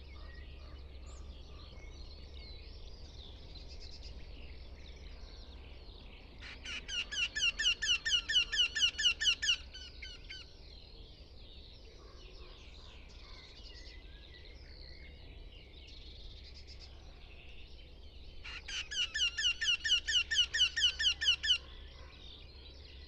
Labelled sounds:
Eurasian Wryneck (Jynx torquilla)
- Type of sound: song